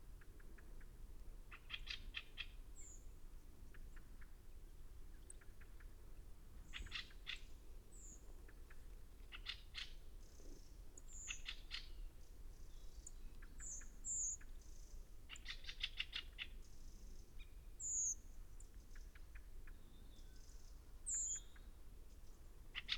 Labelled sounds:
Fieldfare (Turdus pilaris)
- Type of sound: call